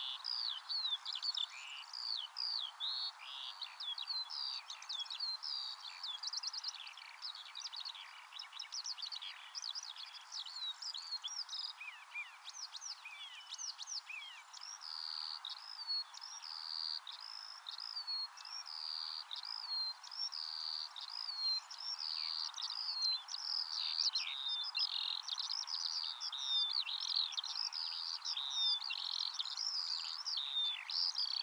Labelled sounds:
Eurasian Skylark (Alauda arvensis)
- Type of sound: song